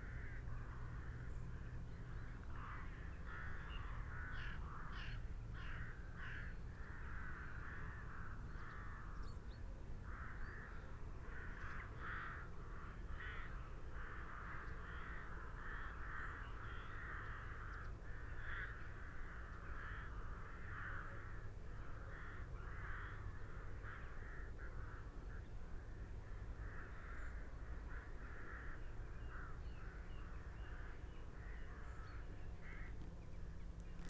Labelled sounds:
Rook (Corvus frugilegus)